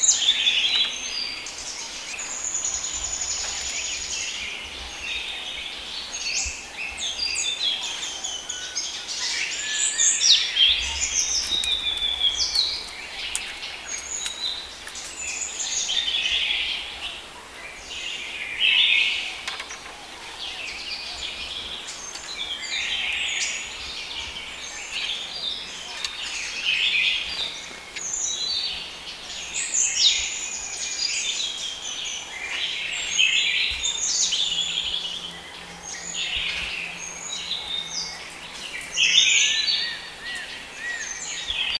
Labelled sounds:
Blue-throated Blue Flycatcher (Cyornis rubeculoides)
- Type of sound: song
- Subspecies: dialilaemus
- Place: Hellfire Pass, Kanchanaburi, Thailand
- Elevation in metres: 175
- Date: 2012-01-27
- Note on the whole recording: Singing from a bamboo tangle